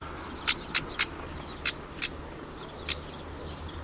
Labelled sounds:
Canary Islands Stonechat (Saxicola dacotiae)
- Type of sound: alarm call
- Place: Morro Jable, Fuerteventura, Canary Island, Spain
- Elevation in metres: 0
- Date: 2011-01-06 07:00